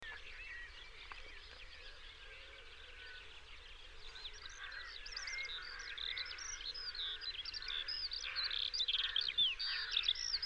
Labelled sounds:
Eurasian Skylark (Alauda arvensis)
- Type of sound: song
- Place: Haaksbergen, Haaksbergen, Overijssel, Netherlands
- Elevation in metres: 40
- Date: 2017-06-05 06:41
- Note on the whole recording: Some mike handling noise